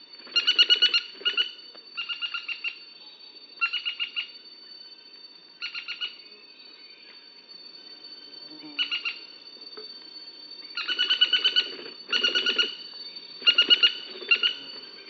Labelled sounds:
Yellow-faced Flameback (Chrysocolaptes xanthocephalus)
- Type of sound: call
- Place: Libertad (near Buruanga), Aklan, Western Visayas, Philippines
- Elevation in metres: 360
- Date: 2017-05-27 08:30